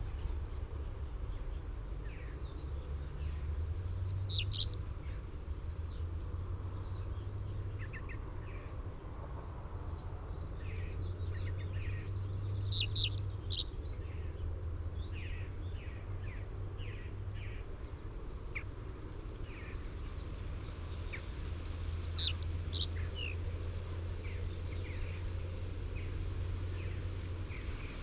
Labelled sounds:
Common Reed Bunting (Emberiza schoeniclus)
- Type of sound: song